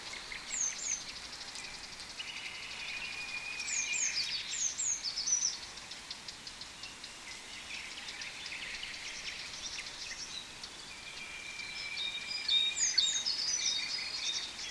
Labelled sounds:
Sardinian Warbler (Curruca melanocephala)
- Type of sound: alarm call, song
- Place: Forêt de Maures, Var, Provence-Alpes-Côte d'Azur, France
- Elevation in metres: 220
- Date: 2019-04-29 08:16